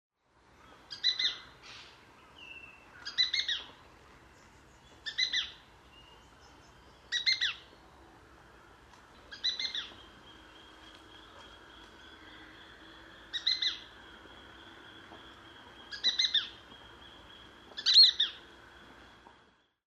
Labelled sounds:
White-whiskered Spinetail (Synallaxis candei)
- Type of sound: song
- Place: Ecoparque Los Besotes, Valledupar, Cesar, Colombia
- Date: 2021-11-13 08:00